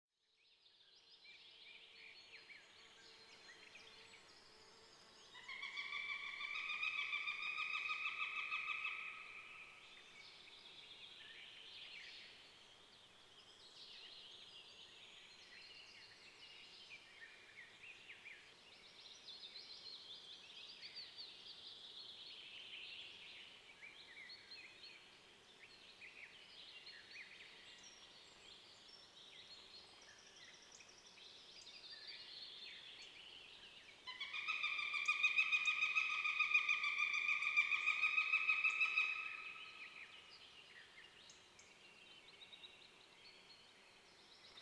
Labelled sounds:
Northern Goshawk (Accipiter gentilis)
- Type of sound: call
- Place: Sätra, Undenäs, Västergötland, Sweden
- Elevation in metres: 110
- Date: 2016-06-25 00:00
- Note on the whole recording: Recorded at nest with deployed microphone Telinga SSM. The recording was made at the same time with XC347579 - XC347584